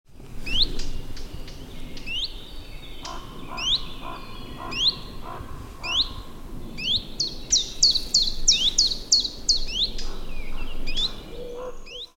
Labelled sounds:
Common Chiffchaff (Phylloscopus collybita)
- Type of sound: call, song
- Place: Margencel, Jouvernex (Haute-Savoie), France
- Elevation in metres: 460
- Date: 2013-04-21